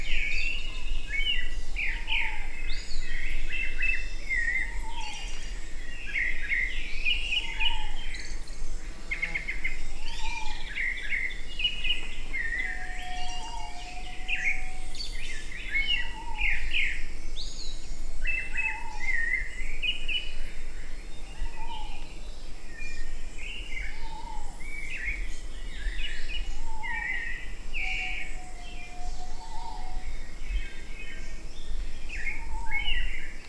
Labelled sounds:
Tuxtla Quail-Dove (Zentrygon carrikeri)
- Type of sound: song
- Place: Adolfo Ruiz Cortines, San Andres Tuxtla, Veracruz, Mexico
- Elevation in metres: 1100
- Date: 2007-06-09 18:00